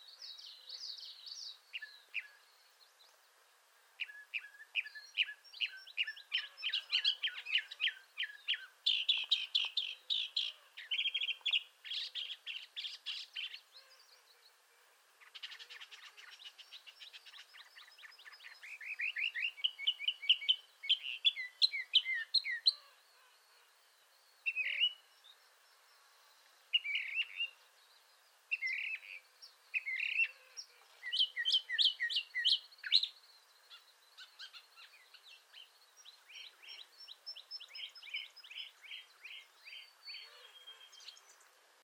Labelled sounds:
Northern Mockingbird (Mimus polyglottos)
- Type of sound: song